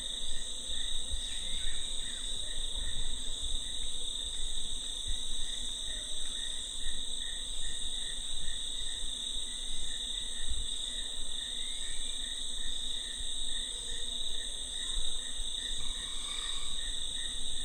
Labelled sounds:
Rufous-sided Broadbill (Smithornis rufolateralis)
- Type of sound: wing whirr